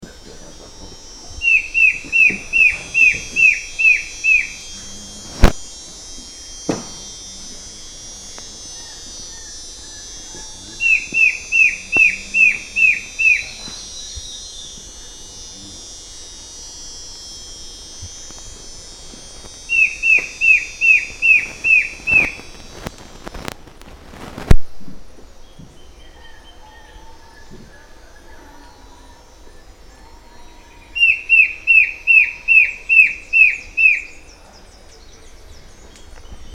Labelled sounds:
Black-headed Antbird (Percnostola rufifrons)
- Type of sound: song
- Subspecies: subcristata
- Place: Sistemas de Trilhas do PPBio, Parque Nacional do Viruá, Caracaraí, Roraima, Brazil
- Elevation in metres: 80
- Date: 2014-03-10 07:00